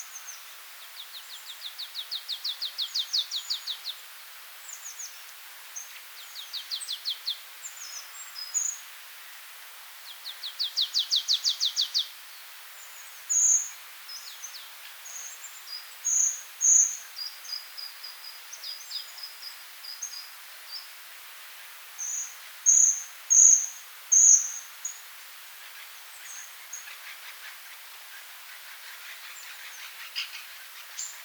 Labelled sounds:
Great Spotted Woodpecker (Dendrocopos major)
- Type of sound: drumming